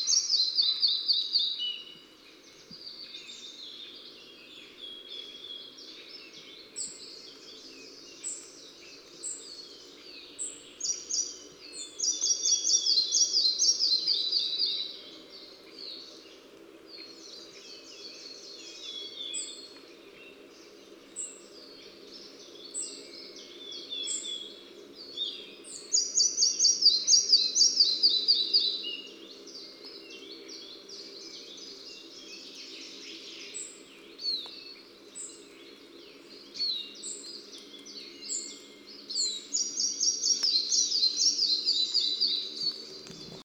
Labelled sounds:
Red-breasted Flycatcher (Ficedula parva)
- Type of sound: song